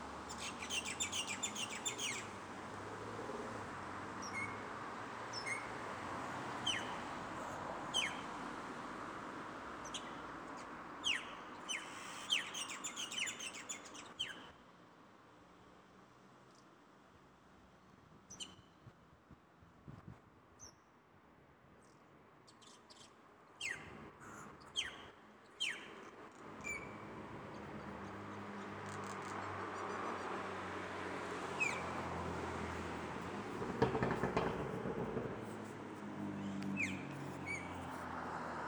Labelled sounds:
Australasian Figbird (Sphecotheres vieilloti)
- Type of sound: song